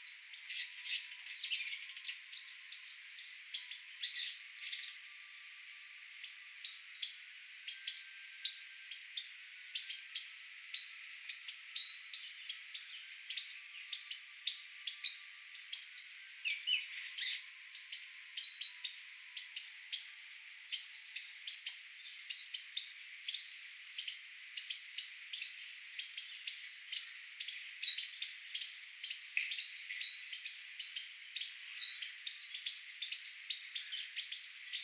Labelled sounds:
Olive-backed Sunbird (Cinnyris jugularis)
- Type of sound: call